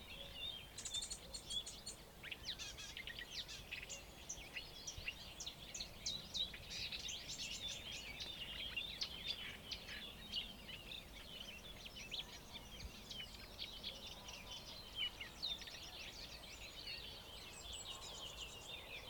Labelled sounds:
Marsh Warbler (Acrocephalus palustris)
- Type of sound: song